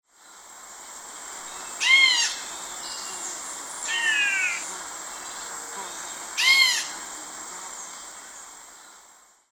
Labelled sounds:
Slate-colored Grosbeak (Saltator grossus)
- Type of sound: calls
- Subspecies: saturatus
- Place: Esmeraldas: Playa de Oro, village and vicinity, Río Santiago, Ecuador
- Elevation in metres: 70
- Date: 1997-11-22